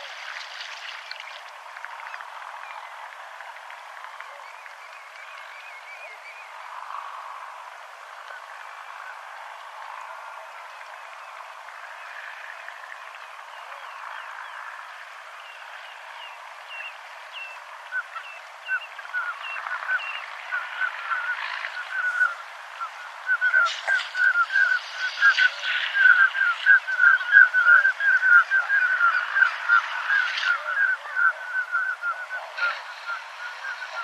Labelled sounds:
Common Scoter (Melanitta nigra)